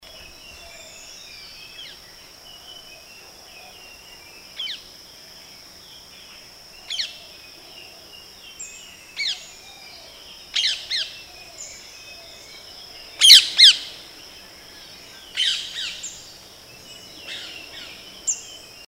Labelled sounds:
Rose-ringed Parakeet (Psittacula krameri)
- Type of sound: flight call
- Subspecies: borealis
- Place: Tea plantation, Golaghat, Assam, India
- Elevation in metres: 80
- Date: 2012-11-24 11:00
- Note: Single bird in flight over the tea estate